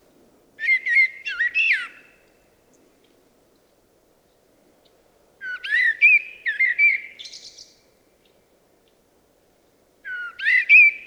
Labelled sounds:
Mistle Thrush (Turdus viscivorus)
- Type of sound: song
- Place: Ikast, Ikast-Brande Municipality, Central Denmark Region, Denmark
- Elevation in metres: 80
- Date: 2024-03-02 18:00